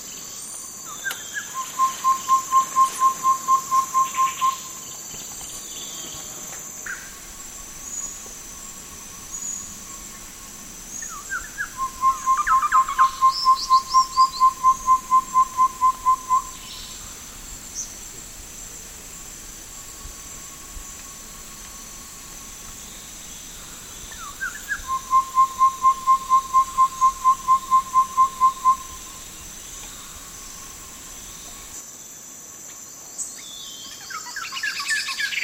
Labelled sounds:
Black-throated Babbler (Stachyris nigricollis)
- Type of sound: call, song
- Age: adult
- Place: Klias Forest Reserve, Sabah, Borneo, Malaysia
- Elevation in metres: 30
- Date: 2016-04-25 07:30